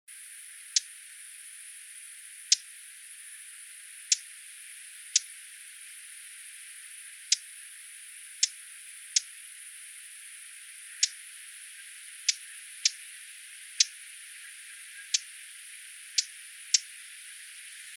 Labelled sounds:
Lesser Whitethroat (Curruca curruca)
- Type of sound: call
- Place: Mława (near Mlawa), Mława County, Masovian Voivodeship, Poland
- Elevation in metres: 140
- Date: 2013-07-21 20:00